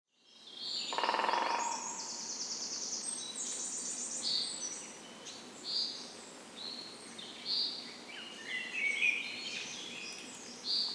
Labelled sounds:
Great Spotted Woodpecker (Dendrocopos major)
- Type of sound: drumming
- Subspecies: poelzami
- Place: Ziarat, Golestan Province, Iran
- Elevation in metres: 1200
- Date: 2022-04-27 13:25